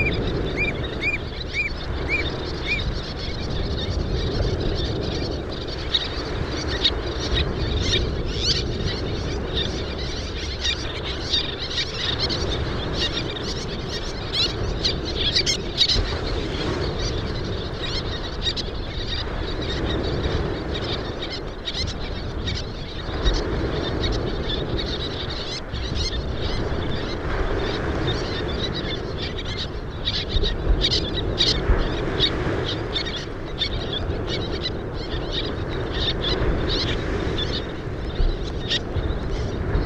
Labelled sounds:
Little Tern (Sternula albifrons)
- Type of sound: call